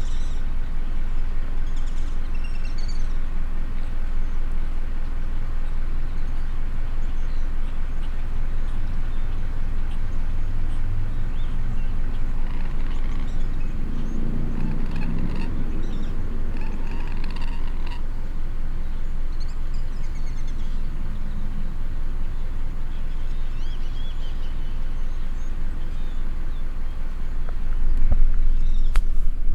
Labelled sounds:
Black-bellied Whistling Duck (Dendrocygna autumnalis)
- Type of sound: call